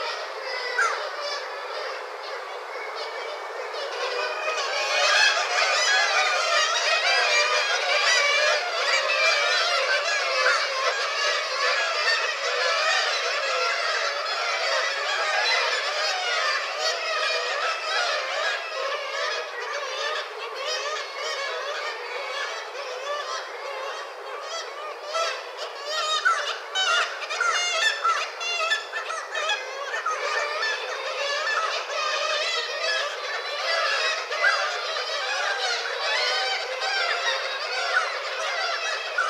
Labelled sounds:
Black-legged Kittiwake (Rissa tridactyla)